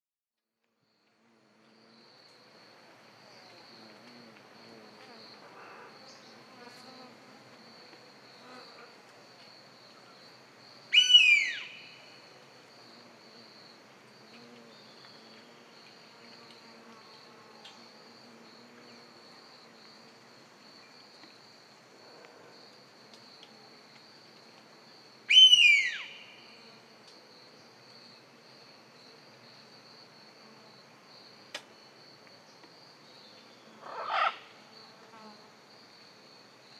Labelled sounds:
Grey-lined Hawk (Buteo nitidus)
- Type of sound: song
- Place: Carajás, Aguas Claras area, Pará, Brazil
- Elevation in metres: 320
- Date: 2015-07-17 11:30